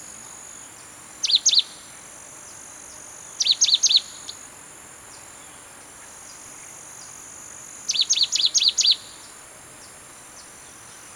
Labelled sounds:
Rufescent Prinia (Prinia rufescens)